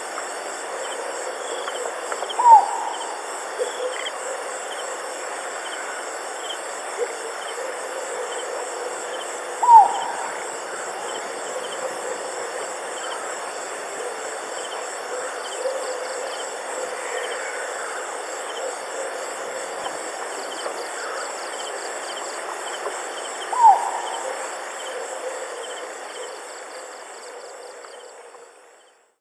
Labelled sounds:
Collared Scops Owl (Otus lettia)
- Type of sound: song